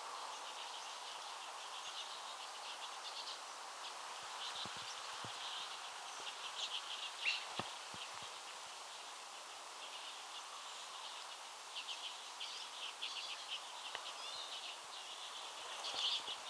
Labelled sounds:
Common Redpoll (Acanthis flammea)